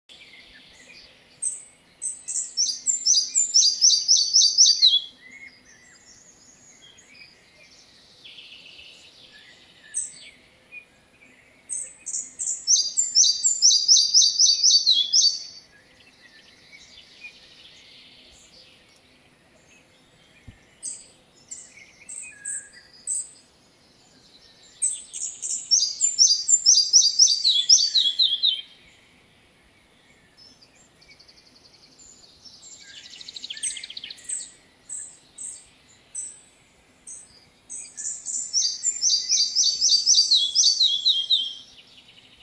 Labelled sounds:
Red-breasted Flycatcher (Ficedula parva)
- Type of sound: song
- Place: Oder-Spree (near Grunow-Dammendorf), Brandenburg, Germany
- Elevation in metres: 80
- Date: 2019-05-24 06:26